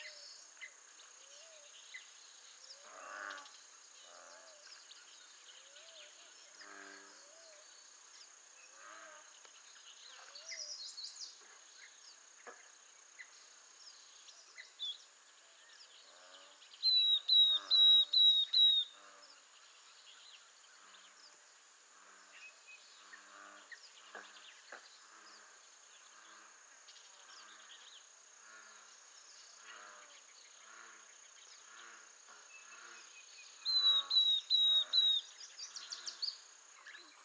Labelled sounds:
Northern Beardless Tyrannulet (Camptostoma imberbe)